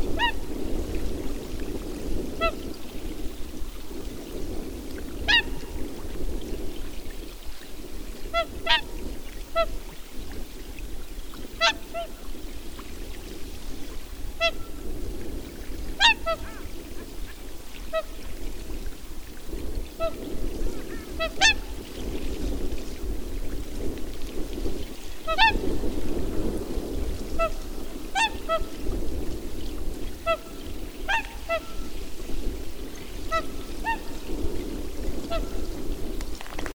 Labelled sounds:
Whooper Swan (Cygnus cygnus)
- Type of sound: call